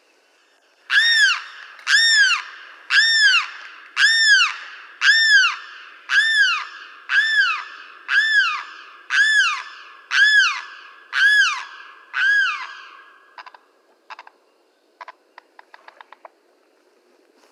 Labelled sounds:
Limpkin (Aramus guarauna)
- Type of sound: call